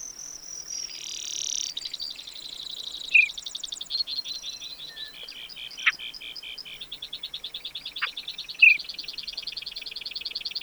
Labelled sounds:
Sage Thrasher (Oreoscoptes montanus)